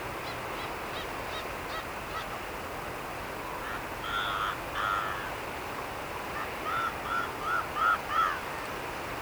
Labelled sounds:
Slender-billed Gull (Chroicocephalus genei)
- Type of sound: song
- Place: Arrondissement d'Arles (near Arles), Bouches-du-Rhone, Provence-Alpes-Côte d'Azur, France
- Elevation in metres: 0
- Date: 2022-04-07 06:00